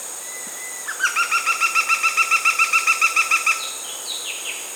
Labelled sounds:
Olive-backed Woodpecker (Gecinulus rafflesii)
- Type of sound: song
- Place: Panti Bird Sanctuary, Johor, Malaysia
- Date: 2019-07-13 08:58